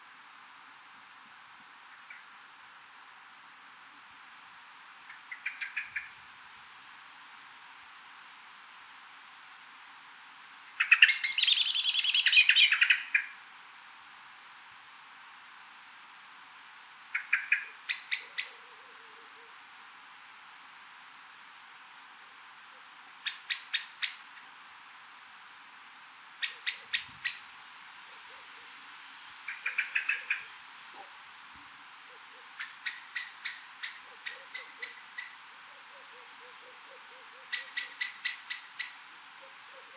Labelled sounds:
Common Blackbird (Turdus merula)
- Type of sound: alarm call, call
- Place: Rundhaug, Målselv, Troms, Norway
- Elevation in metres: 40
- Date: 2020-05-01 05:00
- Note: Mixpre2, telinga stereo, MK2 32 bit floating file to mp3. Same as XC554252